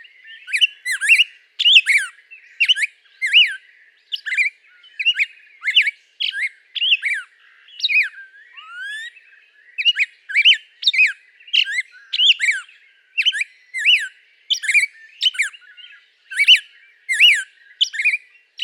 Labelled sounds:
Yellow Grosbeak (Pheucticus chrysopeplus)
- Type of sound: song